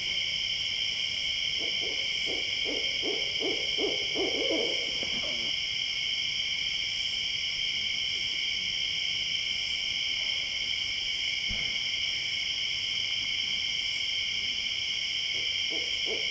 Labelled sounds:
Barred Owl (Strix varia)